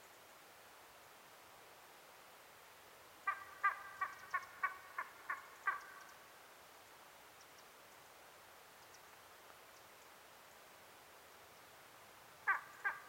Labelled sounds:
Spanish Imperial Eagle (Aquila adalberti)